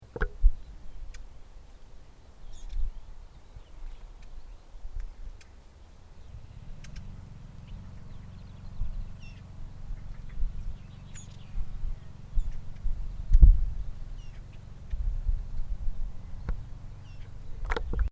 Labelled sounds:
Eurasian Blackcap (Sylvia atricapilla)
- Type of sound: call
- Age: juvenile
- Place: Pickworth, Rutland, England, United Kingdom
- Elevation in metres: 70
- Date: 2019-07-08 15:00
- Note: Calls from fledged juveniles in hedgerow; adults in attendance